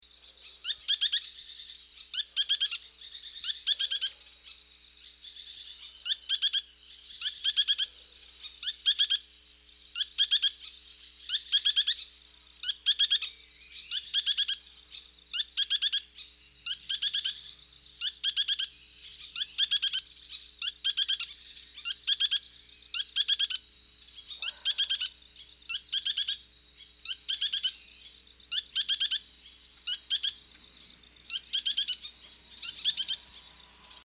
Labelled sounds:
Spix's Spinetail (Synallaxis spixi)
- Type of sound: song
- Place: Anápolis, Paraíba do Sul, Rio de Janeiro, Brazil
- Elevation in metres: 550
- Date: 2017-09-02 08:20